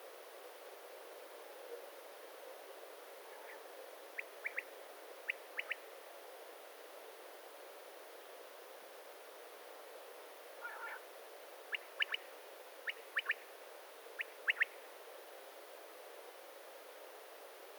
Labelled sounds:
Common Quail (Coturnix coturnix)
- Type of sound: nocturnal flight call
- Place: Marki, Wołomin County, Masovian Voivodeship, Poland
- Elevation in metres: 80
- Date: 2020-06-09 00:30